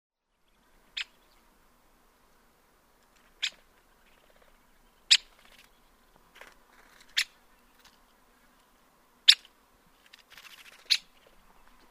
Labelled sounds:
White-winged Woodpecker (Dendrocopos leucopterus)
- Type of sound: call
- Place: Zheltorangy, Kazakhstan
- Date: 2023-05-25 14:00
- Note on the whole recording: Calls of a female bird, and tapping